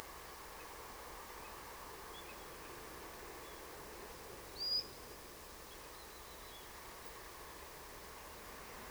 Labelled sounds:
Common Sandpiper (Actitis hypoleucos)
- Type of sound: flight call, nocturnal flight call
- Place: Rosslare Harbour, Wexford, County Wexford, Ireland
- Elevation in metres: 20
- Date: 2024-04-20 02:00